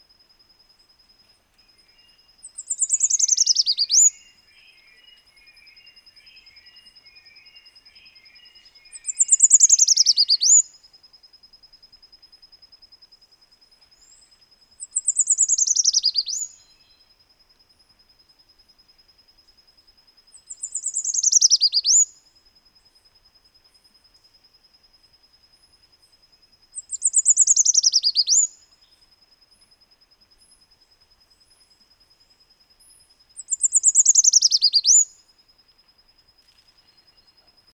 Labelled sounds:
Choco Vireo (Vireo masteri)
- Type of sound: song